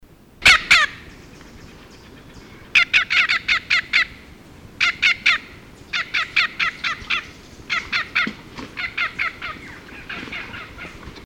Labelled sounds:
Scaly-naped Amazon (Amazona mercenarius)
- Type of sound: flight call
- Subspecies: canipalliata
- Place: Napo: pass of Cord. de los Guacamayos, Ecuador
- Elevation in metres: 2300
- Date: 1991-12-18 7:45